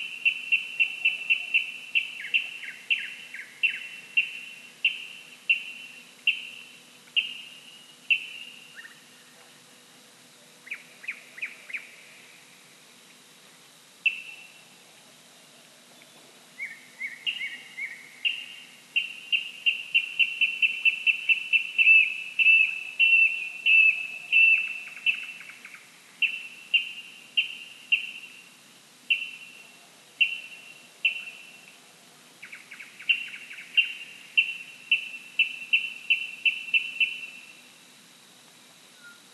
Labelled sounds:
Water Rail (Rallus aquaticus)
- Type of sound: song